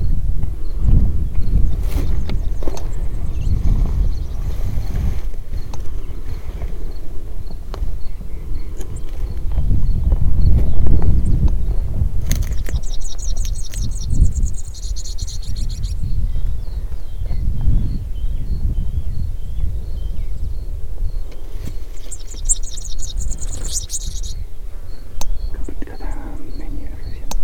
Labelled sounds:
Greater Yellow Finch (Sicalis auriventris)
- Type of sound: song